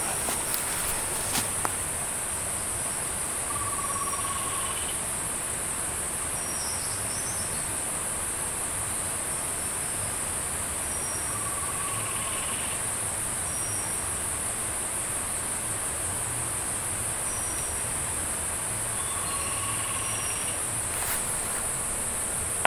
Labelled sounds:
Crescent-chested Babbler (Cyanoderma melanothorax)
- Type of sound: call
- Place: Cangar-Tahura Raden Soerjo, East Java, Indonesia
- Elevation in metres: 1600
- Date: 2017-09-04 14:30